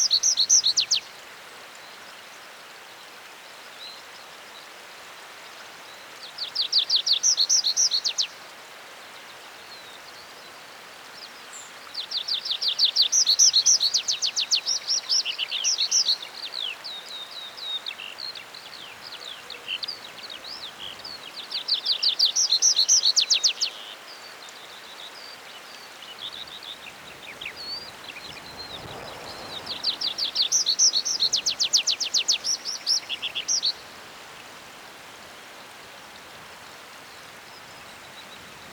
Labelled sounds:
Tree Pipit (Anthus trivialis)
- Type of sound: song